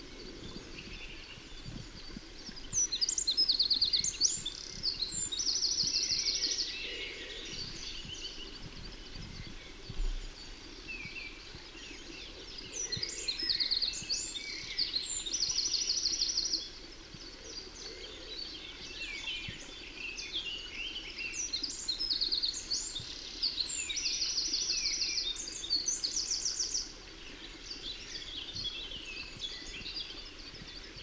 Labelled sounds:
Eurasian Wren (Troglodytes troglodytes)
- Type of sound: song
- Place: Ale Municipality, Västra Götalands län, Sweden
- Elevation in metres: 80
- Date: 2019-05-22 05:00
- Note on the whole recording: Telinga Pro 5W, Stereo DAT mic with windscreen, some gentle noise reduction because of windy weather. A nearby stream is also heard